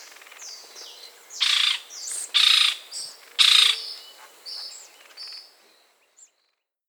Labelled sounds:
Red-crowned Woodpecker (Melanerpes rubricapillus)
- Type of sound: call
- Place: Mana Dulce, Cundinamarca, Colombia
- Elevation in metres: 380
- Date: 2020-04-12 16:30